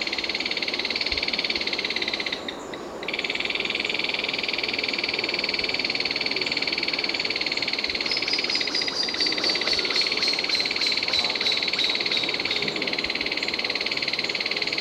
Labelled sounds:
Pale-browed Treehunter (Cichlocolaptes leucophrus)
- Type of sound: song